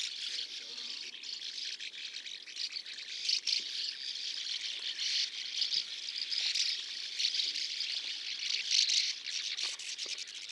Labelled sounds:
Pale Martin (Riparia diluta)